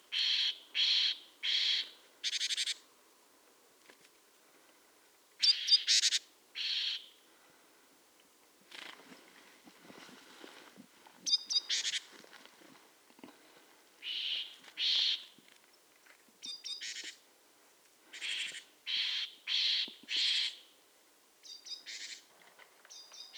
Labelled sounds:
Corsican Nuthatch (Sitta whiteheadi)
- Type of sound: alarm call, call, flight call
- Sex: female, male
- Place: Quenza, Corse-du-Sud, Corse, France
- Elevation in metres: 1200
- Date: 2019-04-06 07:00